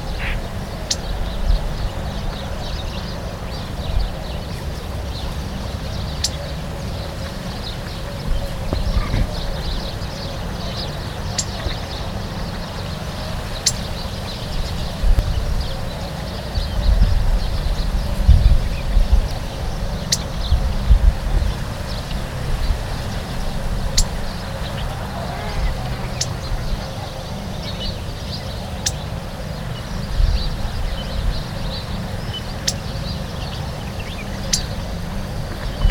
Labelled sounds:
Savi's Warbler (Locustella luscinioides)
- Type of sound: call